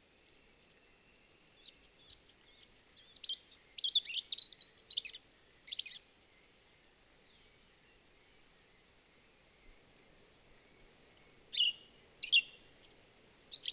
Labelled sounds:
Yellow-legged Thrush (Turdus flavipes)
- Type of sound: song